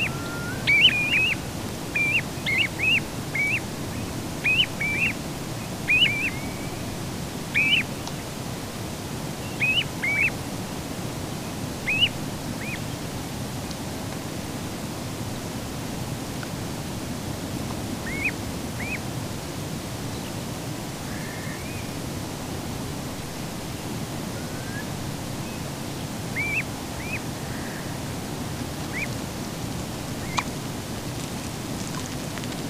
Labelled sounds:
Common Ringed Plover (Charadrius hiaticula)
- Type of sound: nocturnal flight call